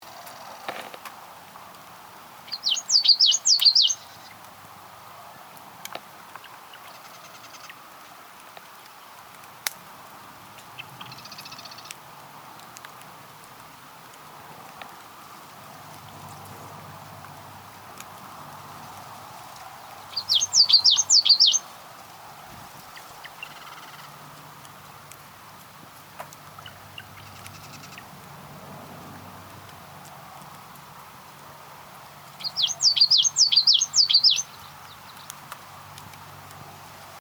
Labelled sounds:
Common Yellowthroat (Geothlypis trichas)
- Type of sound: song
- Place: Pahranagat NWR, Lincoln County, Nevada, United States
- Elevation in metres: 1000
- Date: 2018-04-13 08:00
- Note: about 10ft away in marsh vegetation